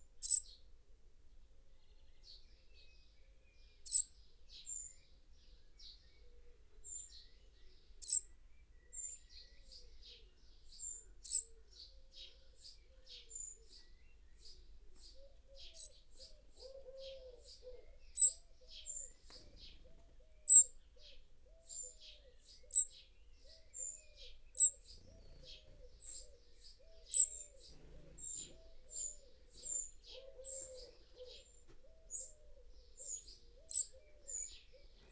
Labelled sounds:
Eurasian Wren (Troglodytes troglodytes)
- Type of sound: call